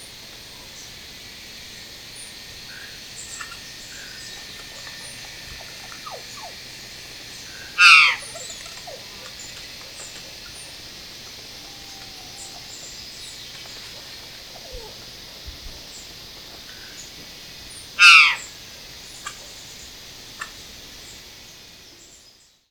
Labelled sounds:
Curl-crested Jay (Cyanocorax cristatellus)
- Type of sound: call